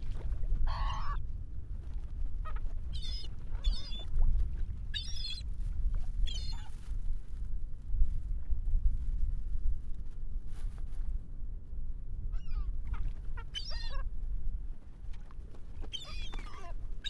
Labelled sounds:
Iceland Gull (Larus glaucoides)
- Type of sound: begging call